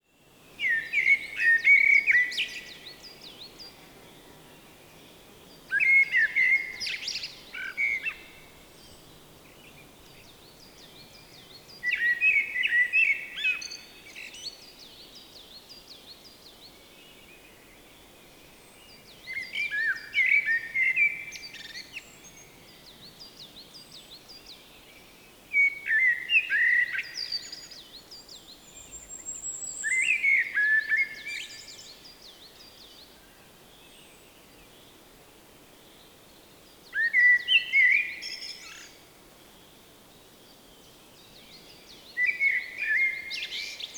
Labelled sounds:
Common Blackbird (Turdus merula)
- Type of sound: song
- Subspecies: merula
- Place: La Fage-Saint-Julien, Lozère, Languedoc-Roussillon Midi-Pyrénées, France
- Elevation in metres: 1200
- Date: 2016-06-05 12:45